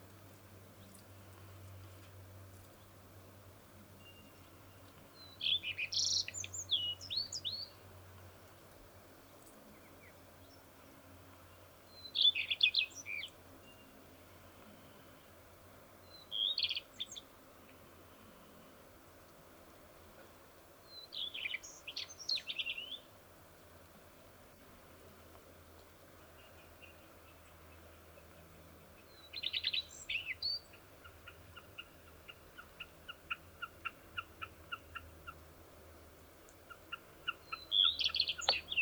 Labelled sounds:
Northern Wheatear (Oenanthe oenanthe)
- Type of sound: song
- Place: Stange, Hedmark, Norway
- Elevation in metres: 150
- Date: 2019-05-04 10:06